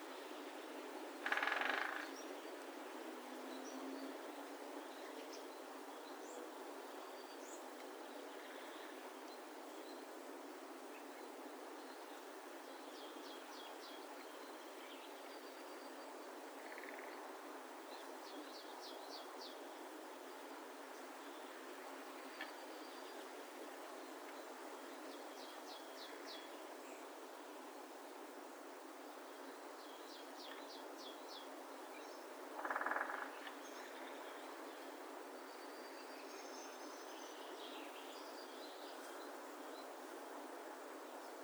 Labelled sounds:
Lesser Spotted Woodpecker (Dryobates minor)
- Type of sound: drumming